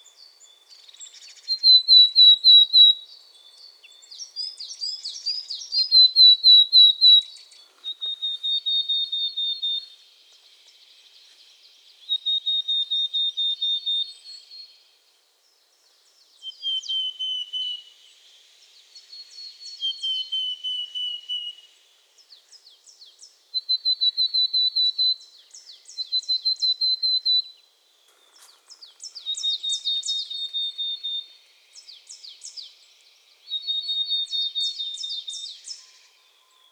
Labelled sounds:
Willow Tit (Poecile montanus)
- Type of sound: song